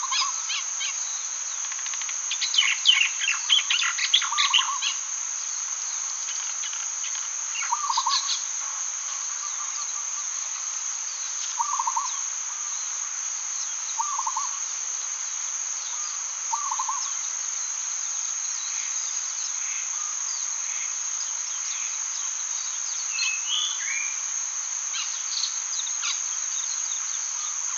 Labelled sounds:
Zebra Dove (Geopelia striata)